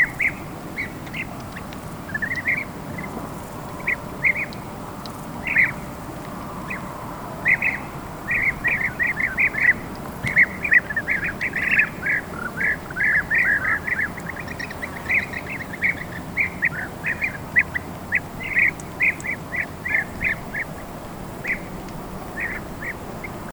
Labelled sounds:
European Bee-eater (Merops apiaster)
- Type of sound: call